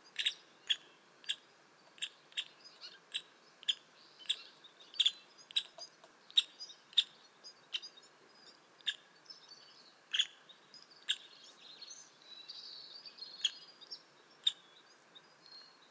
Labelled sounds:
Nuttall's Woodpecker (Dryobates nuttallii)
- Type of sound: call